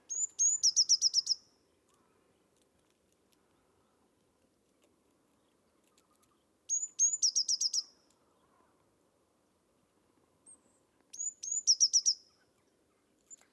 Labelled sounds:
Eurasian Blue Tit (Cyanistes caeruleus)
- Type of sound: song
- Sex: male
- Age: adult
- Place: Helgøya, Ringsaker, Hedmark, Norway
- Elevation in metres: 280
- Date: 2023-04-04 14:34